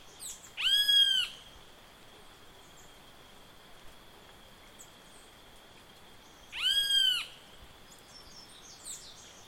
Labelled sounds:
Great Kiskadee (Pitangus sulphuratus)
- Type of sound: call
- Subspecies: maximiliani
- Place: Rio Bonito de Baixo - Nova Friburgo - RJ, Brazil
- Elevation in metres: 850
- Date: 2017-03-12 06:30